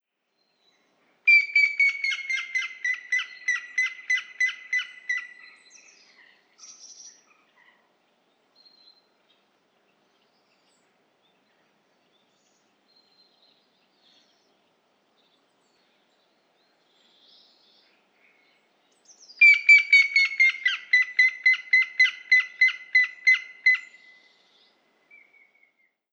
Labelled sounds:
Grey-headed Woodpecker (Picus canus)
- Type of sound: song
- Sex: male
- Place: Baggböle, Umeå, Västerbottens län, Sweden
- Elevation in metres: 10
- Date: 2022-03-08 08:00